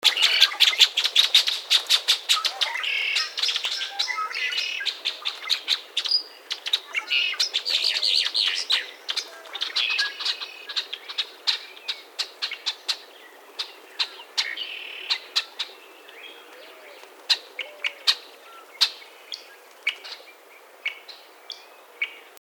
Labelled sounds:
Red-winged Blackbird (Agelaius phoeniceus)
- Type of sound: call
- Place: Rocky Ford SWA, Otero Co., Colorado, United States
- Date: 2007-04-28 17:50
- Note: calls from six or so males chasing a female bird